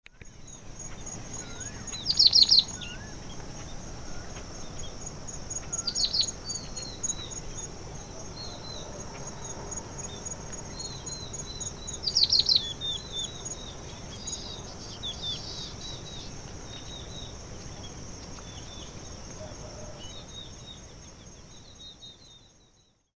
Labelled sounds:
Yellow-bellied Prinia (Prinia flaviventris)
- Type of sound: call
- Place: Nam Kham Nature Reserve, Chiang Saen District, Chiang Rai, Thailand
- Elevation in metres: 360
- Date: 2016-02-20 18:14